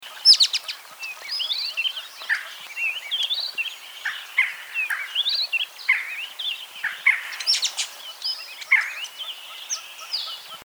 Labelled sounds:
White-headed Mousebird (Colius leucocephalus)
- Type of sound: call
- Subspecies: leucocephalus
- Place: Road past Engikaret, Monduli, Arusha Region, Tanzania
- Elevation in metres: 1400
- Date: 2017-11-12 06:11